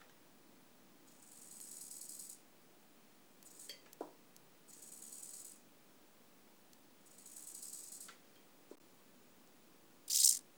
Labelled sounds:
Field Grasshopper (Chorthippus brunneus)
- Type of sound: calling song